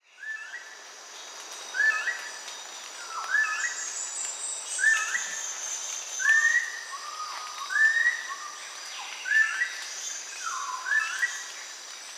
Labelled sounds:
Rufous-collared Kingfisher (Actenoides concretus)
- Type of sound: song
- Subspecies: concretus
- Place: Panti Bird Sanctuary, Johor, Malaysia
- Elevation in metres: 10
- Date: 2012-03-04 07:00